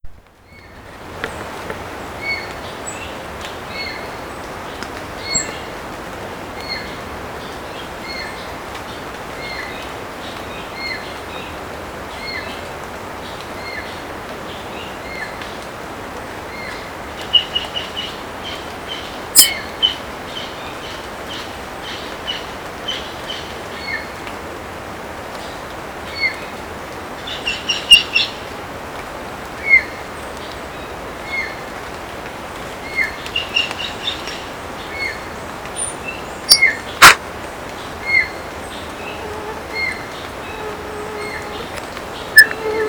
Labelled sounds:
Channel-billed Toucan (Ramphastos vitellinus)
- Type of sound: song
- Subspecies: ariel
- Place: Caraguatatuba, Caraguatatuba, São Paulo, Brazil
- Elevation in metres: 70
- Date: 2016-12-01 09:30
- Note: Segundo funcionários do parque, havia uma ave semelhante a um gavião, no topo de uma árvore. Essa vocalização era muito alta e dava para ouvir de longe